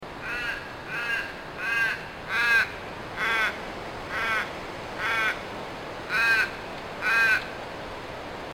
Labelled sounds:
Little Raven (Corvus mellori)
- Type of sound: flight call
- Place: Woodlands Historic Park. (near Greenvale), City of Hume, Victoria, Australia
- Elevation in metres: 140
- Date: 2020-03-29 10:00
- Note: A bird calling in flight in strong wind